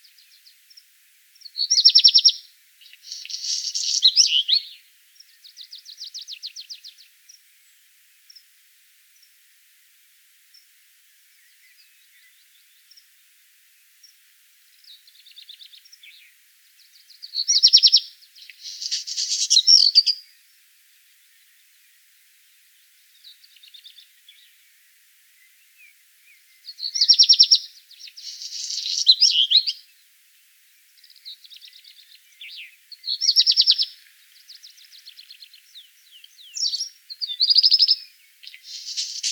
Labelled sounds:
Black Redstart (Phoenicurus ochruros)
- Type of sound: song